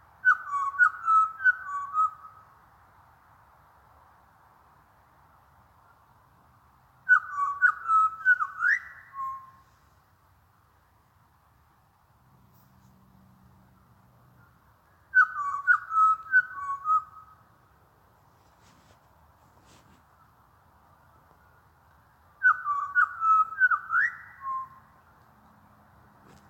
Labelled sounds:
Pied Butcherbird (Cracticus nigrogularis)
- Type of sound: call